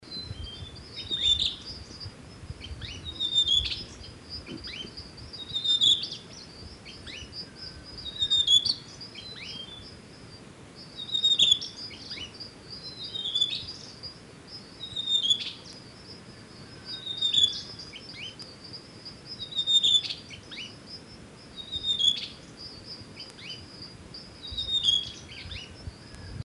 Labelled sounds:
Glossy-black Thrush (Turdus serranus)
- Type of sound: song
- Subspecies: fuscobrunneus
- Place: Loja: Celica mts.: w-slope between Celica and Guachanamá, Ecuador
- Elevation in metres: 2335
- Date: 1991-02-07